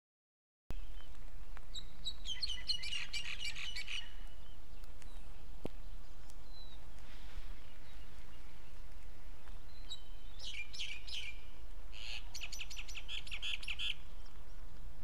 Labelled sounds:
Common Myna (Acridotheres tristis)
- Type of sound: song
- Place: Lake Okareka, Rotorua District, Bay Of Plenty, New Zealand
- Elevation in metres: 440
- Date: 2015-09-12 08:30